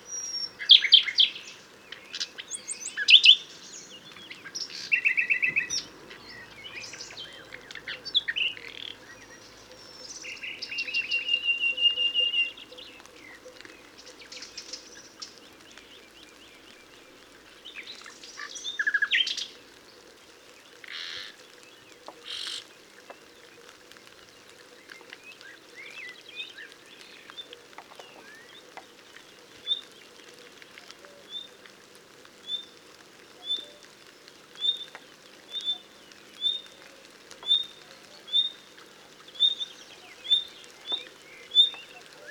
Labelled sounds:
Common Nightingale (Luscinia megarhynchos)